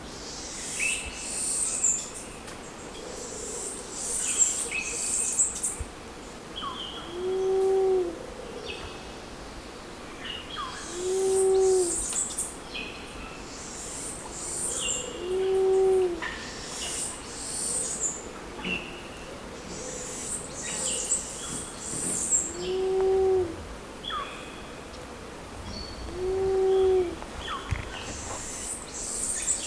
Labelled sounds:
Key West Quail-Dove (Geotrygon chrysia)
- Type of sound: song